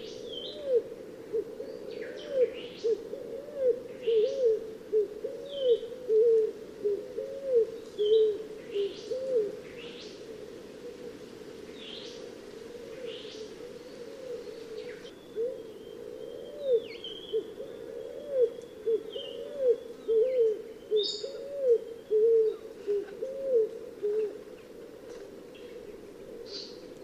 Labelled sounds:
Red-bellied Fruit Dove (Ptilinopus greyi)
- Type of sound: song